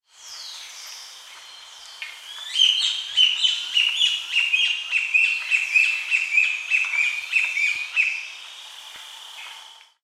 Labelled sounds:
Strong-billed Woodcreeper (Xiphocolaptes promeropirhynchus)
- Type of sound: song
- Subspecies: sanctaemartae
- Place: Santa Marta Lorenzo road, Magdalena 500 -, Colombia
- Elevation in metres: 2500
- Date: 1994-01-03 06:00